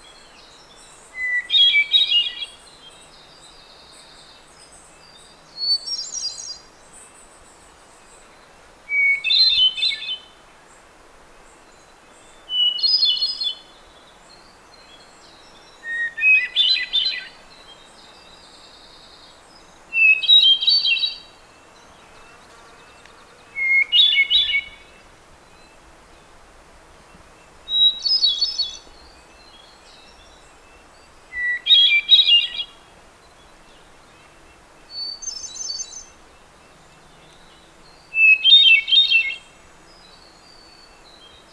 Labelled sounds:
Hermit Thrush (Catharus guttatus)
- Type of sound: song